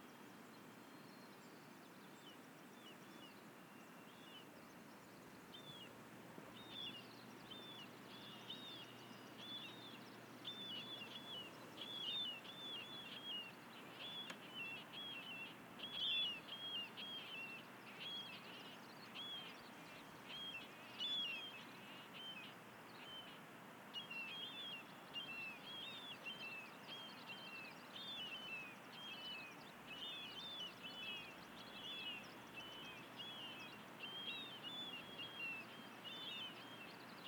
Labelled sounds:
Marbled Murrelet (Brachyramphus marmoratus)